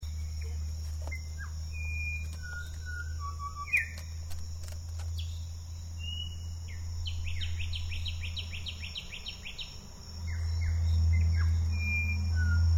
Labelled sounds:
Antioquia Wren (Thryophilus sernai)
- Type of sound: song
- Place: Colombia Corralito, San Jeronimo, Cauca Valley, Antioquia, Colombia
- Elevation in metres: 500
- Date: 2011-05-16 07:00